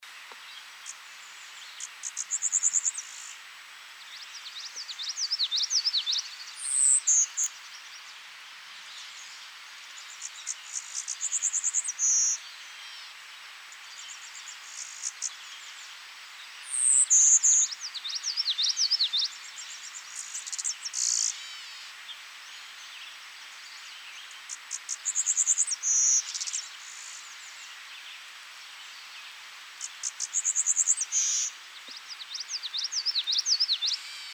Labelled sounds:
Golden-winged Warbler (Vermivora chrysoptera)
- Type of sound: call, song
- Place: S of Old Mine Rd X Millbrook Rd, Delaware Water Gap area, Warren Co., NJ, United States
- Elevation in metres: 130
- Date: 2012-05-13 12:05